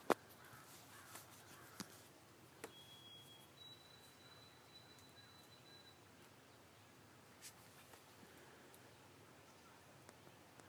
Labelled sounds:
White-throated Sparrow (Zonotrichia albicollis)
- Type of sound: song
- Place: Prince George, Fraser-Fort George, British Columbia, Canada
- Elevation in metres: 600
- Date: 2016-07-12 10:00
- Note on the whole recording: For WTSP project